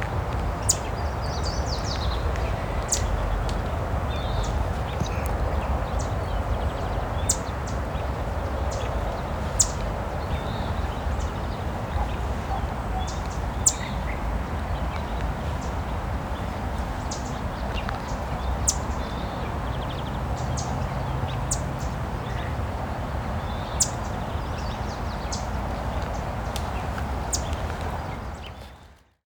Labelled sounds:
American Yellow Warbler (Setophaga aestiva)
- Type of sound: call